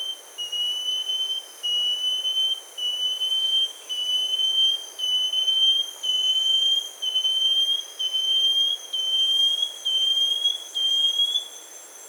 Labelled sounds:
Banded Antbird (Dichrozona cincta)
- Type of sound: song